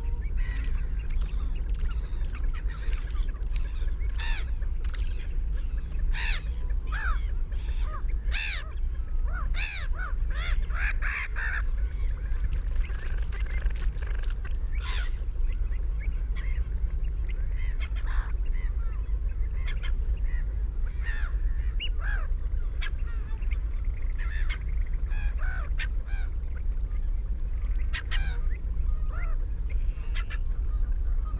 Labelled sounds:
Black-headed Gull (Chroicocephalus ridibundus)
- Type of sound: call